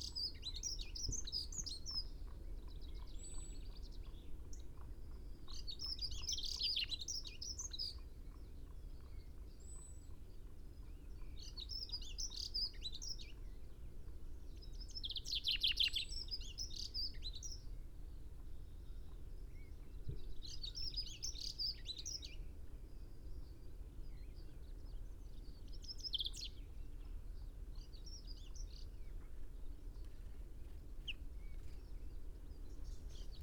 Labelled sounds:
Dunnock (Prunella modularis)
- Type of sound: song